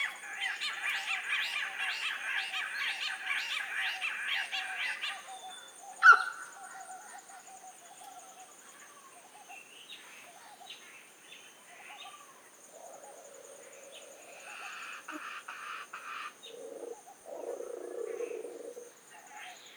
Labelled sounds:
Blackcap Babbler (Turdoides reinwardtii)
- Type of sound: call